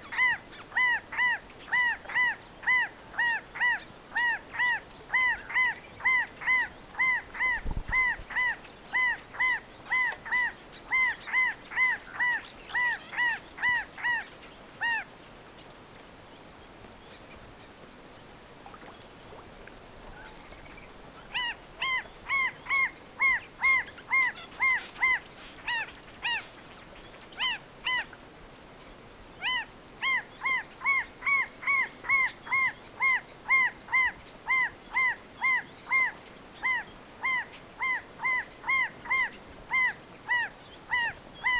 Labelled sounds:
African Jacana (Actophilornis africanus)
- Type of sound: call